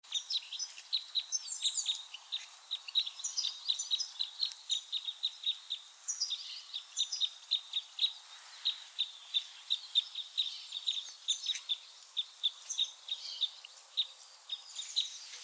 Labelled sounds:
Red Crossbill (Loxia curvirostra)
- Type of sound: call, flight call, song
- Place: Oberhauser Weiher, near Dettenschwang, near Landsberg, Oberbayern, Bayern, Germany
- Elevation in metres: 700
- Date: 2018-10-16 09:42